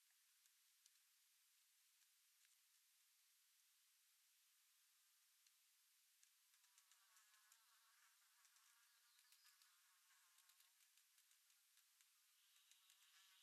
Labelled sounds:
Black-throated Grey Warbler (Setophaga nigrescens)